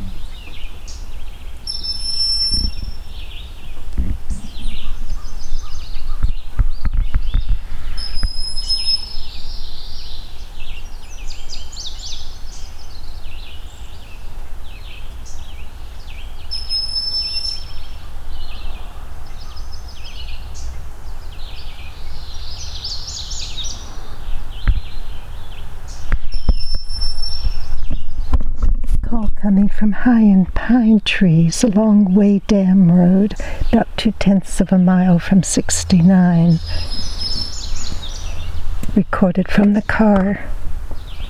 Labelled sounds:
Mourning Warbler (Geothlypis philadelphia)
- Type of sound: call